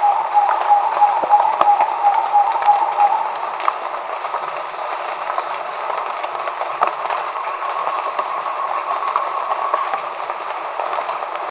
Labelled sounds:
Spot-winged Wood Quail (Odontophorus capueira)
- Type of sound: song